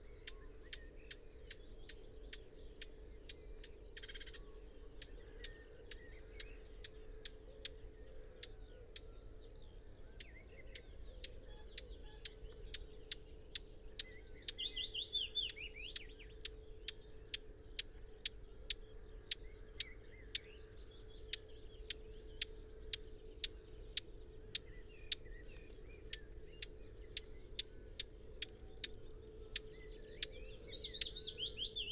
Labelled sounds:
Lesser Whitethroat (Curruca curruca)
- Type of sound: call